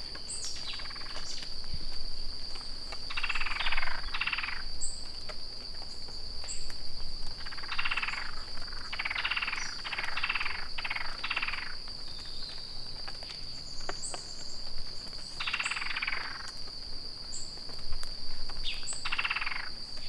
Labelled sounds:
Slaty Spinetail (Synallaxis brachyura)
- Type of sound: song